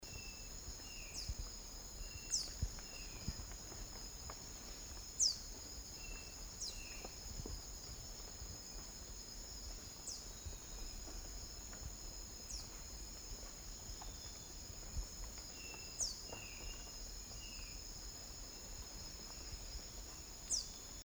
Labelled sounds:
Scarlet-and-white Tanager (Chrysothlypis salmoni)
- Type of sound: call
- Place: 9.5km NW Pedro Vicente Maldonado, Pichincha, Ecuador
- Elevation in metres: 410
- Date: 1997-07-18 06:30
- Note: Natural call from male with other tanagers (Cyanerpes caeruleus) in crown of medium-sized fruiting tree (20-25m)